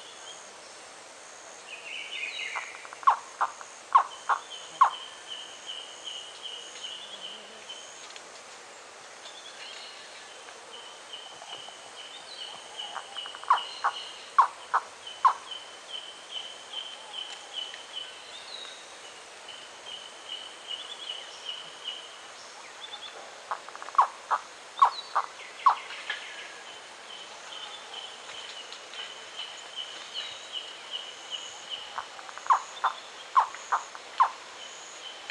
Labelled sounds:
Manu Antbird (Cercomacra manu)
- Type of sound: song